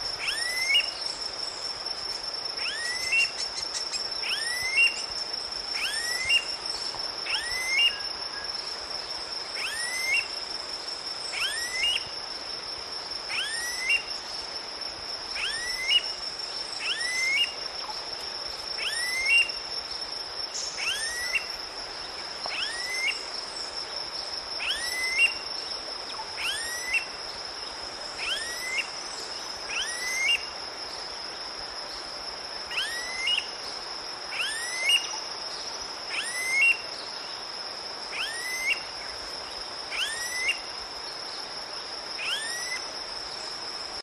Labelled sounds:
Smooth-billed Ani (Crotophaga ani)
- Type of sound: call